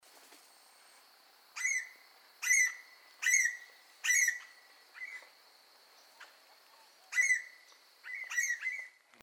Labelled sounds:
Subtropical Cacique (Cacicus uropygialis)
- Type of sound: call
- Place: Afluente, San Martin, Peru
- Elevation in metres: 1400
- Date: 2013-07-01 09:30
- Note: Natural calls from a bird perched about 4m up in roadside second growth at edge of clearings